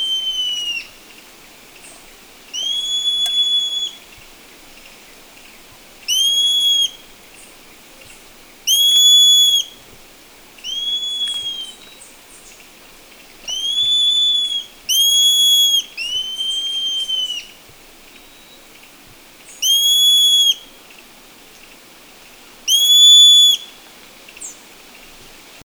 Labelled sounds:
Rusty-margined Flycatcher (Myiozetetes cayanensis)
- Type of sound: canto